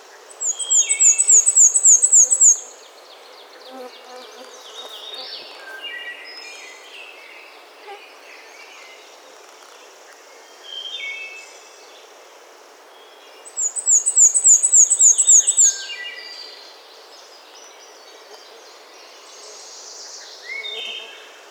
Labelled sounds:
Black-and-white Warbler (Mniotilta varia)
- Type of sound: song